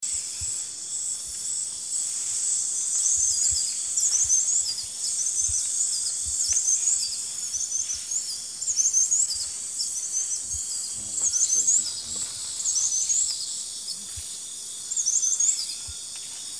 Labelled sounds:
Straight-billed Hermit (Phaethornis bourcieri)
- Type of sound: song
- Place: Sacha Lodge, Sucumbios, Ecuador
- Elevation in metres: 250
- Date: 2007-02-16 17:30
- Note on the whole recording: Natural song from a bird sitting 2m up in dense understory of humid transitional forest